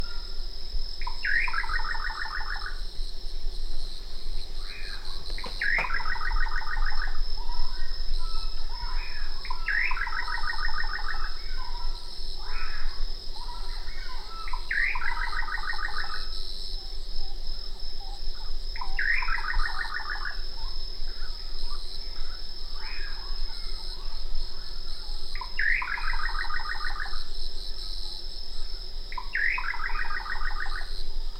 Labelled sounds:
Little Nightjar (Setopagis parvula)
- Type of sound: song
- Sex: male
- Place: Barba Azul Nature Reserve, Bolivia
- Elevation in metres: 150
- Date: 2021-09-14 05:45
- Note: Very rare at Barba Azul Nature Reserve. Not heard for 10 days, then heard for this recording once. Likely an Austral migrant